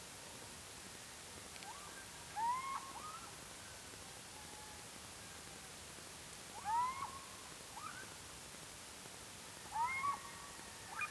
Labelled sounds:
Little Owl (Athene noctua)